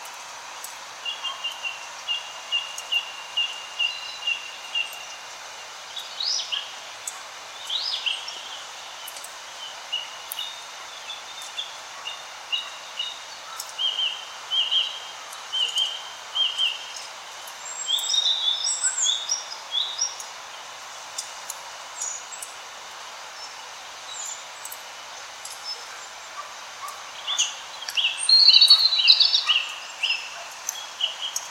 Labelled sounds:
Song Thrush (Turdus philomelos)
- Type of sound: song